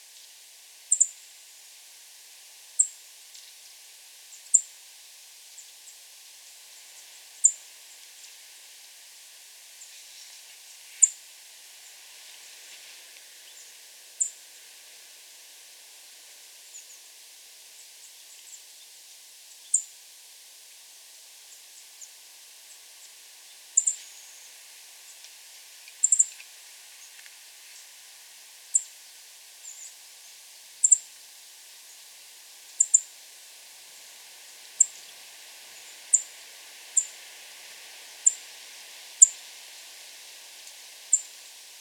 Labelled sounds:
Buff-barred Warbler (Phylloscopus pulcher)
- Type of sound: call
- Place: Mount Victoria, Myanmar
- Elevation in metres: 2750
- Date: 2019-11-21 15:11